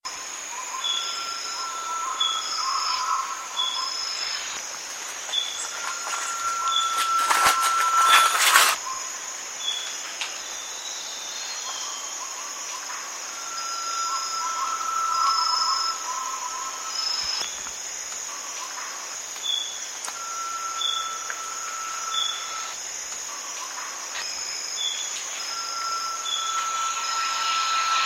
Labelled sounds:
Blue-banded Pitta (Erythropitta arquata)
- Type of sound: song
- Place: Tabin Wildlife Preserve, Lahad Datu, Sabah, Malaysia
- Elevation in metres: 280
- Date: 2013-08-24 07:00
- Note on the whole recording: Long series from this bird. I cut out some other noises and movement. This was compiled from five recordings as the bird continued to get closer